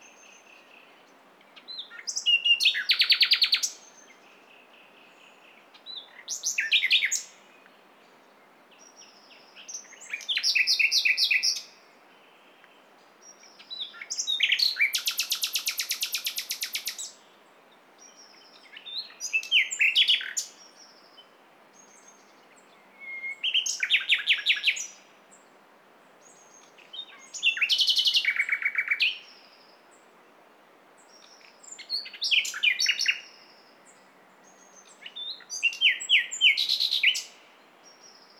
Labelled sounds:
Common Nightingale (Luscinia megarhynchos)
- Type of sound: song